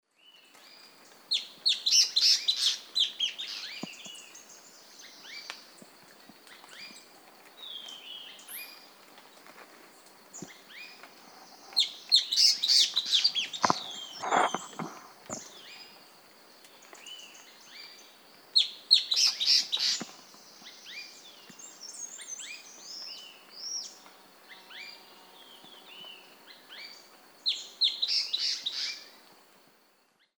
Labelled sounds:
Streak-headed Antbird (Drymophila striaticeps)
- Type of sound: call, song
- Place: RE Cerro Plateado (west border) - Cordillera del Cóndor, Ecuador
- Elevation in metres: 2000
- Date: 2016-09-05 08:30